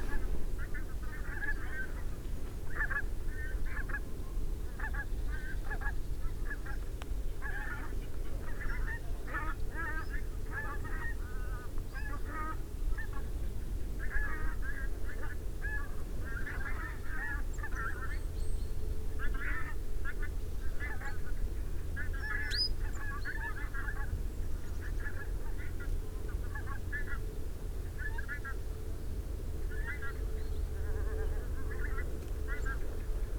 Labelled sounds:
Pink-footed Goose (Anser brachyrhynchus)